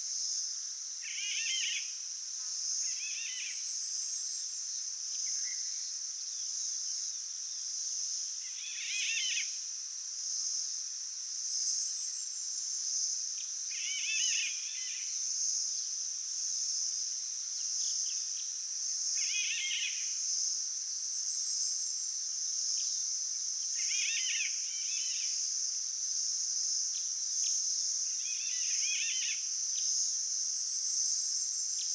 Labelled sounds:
Slender-billed Oriole (Oriolus tenuirostris)
- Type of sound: call